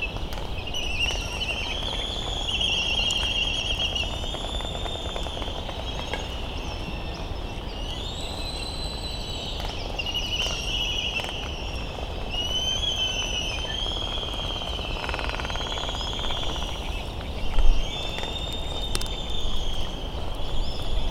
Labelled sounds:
Laysan Duck (Anas laysanensis)
- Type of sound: call